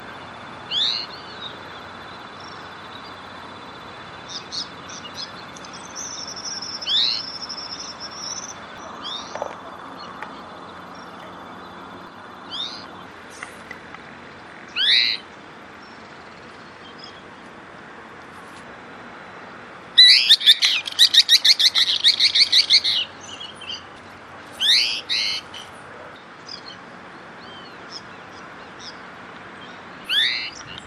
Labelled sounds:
Lesser Kiskadee (Philohydor lictor)
- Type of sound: call, song
- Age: adult
- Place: Setor Samambaia, mata seca, perto da UFG-Agronomia, Goiânia-Goiás, Brazil
- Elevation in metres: 750
- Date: 2021-08-24 6:56